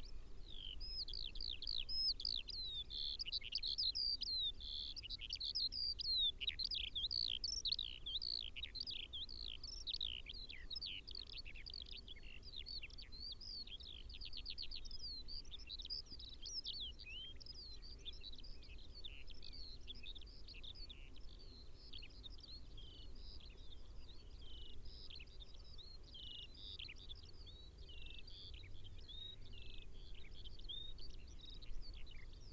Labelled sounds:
Eurasian Skylark (Alauda arvensis)
- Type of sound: song